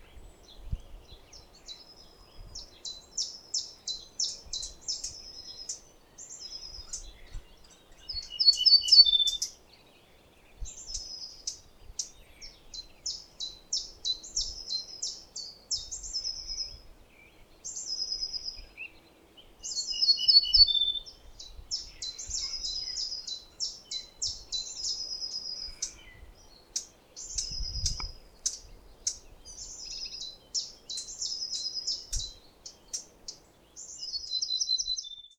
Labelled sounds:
Ortolan Bunting (Emberiza hortulana)
- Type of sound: song